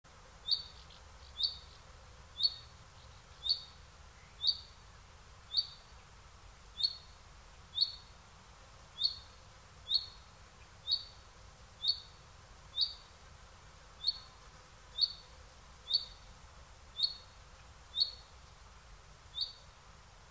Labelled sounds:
Common Chaffinch (Fringilla coelebs)
- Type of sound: call
- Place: Parque Periurbano Los Villares, Córdoba, Andalucía, Spain
- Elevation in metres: 500
- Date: 2017-06-10